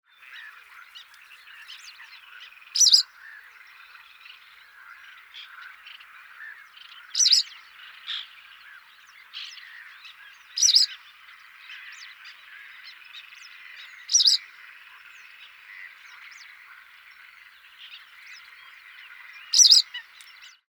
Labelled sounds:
White Wagtail (Motacilla alba)
- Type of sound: call, flight call
- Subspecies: alba
- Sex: male
- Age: adult
- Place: Gmina Urszulin, Powiat włodawski, lubelskie, Poland
- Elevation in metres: 170
- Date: 2020-05-02 17:30